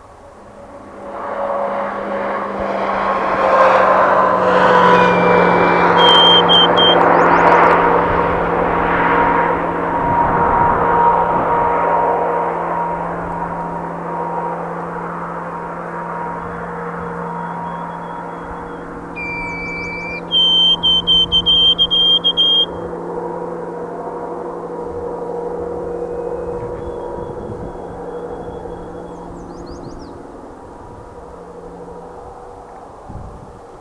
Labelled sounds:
White-throated Sparrow (Zonotrichia albicollis)
- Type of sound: song